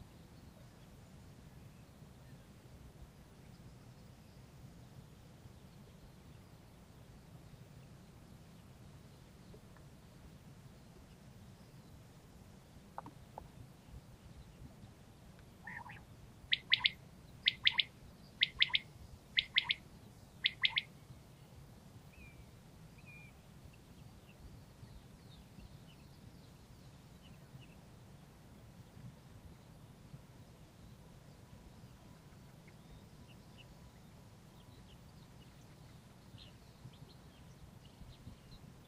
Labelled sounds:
Common Quail (Coturnix coturnix)
- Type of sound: song